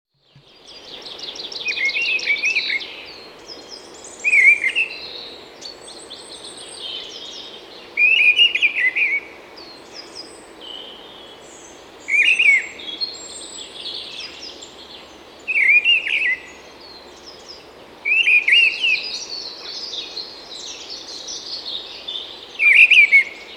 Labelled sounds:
Mistle Thrush (Turdus viscivorus)
- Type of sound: song
- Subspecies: viscivorus
- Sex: male
- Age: adult
- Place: Loch Albhaidh, Strath Spè, Na Gaidhealtachd, Scotland, United Kingdom
- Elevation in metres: 200
- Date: 2021-03-18 09:27